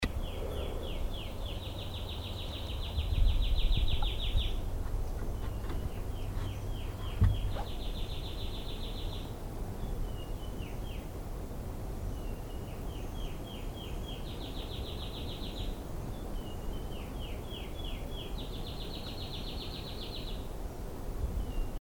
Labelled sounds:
Riverbank Warbler (Myiothlypis rivularis)
- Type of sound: song
- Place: Nucleo Picinguaba (Rio Fazenda), 32 km al N de Ubatuba, Sao Paulo, Brazil
- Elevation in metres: 1
- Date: 2004-02-17 08:00